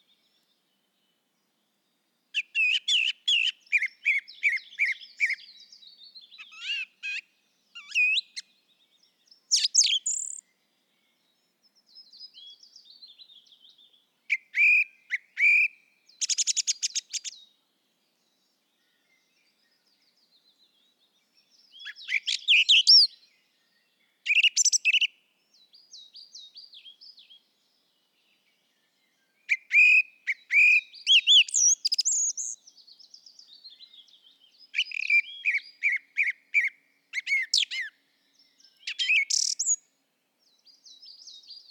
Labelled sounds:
Song Thrush (Turdus philomelos)
- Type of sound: song